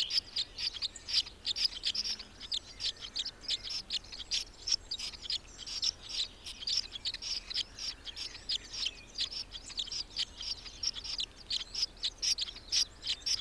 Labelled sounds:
Common House Martin (Delichon urbicum)